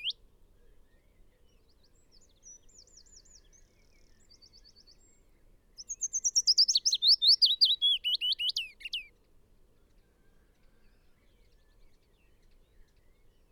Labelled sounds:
Willow Warbler (Phylloscopus trochilus)
- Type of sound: song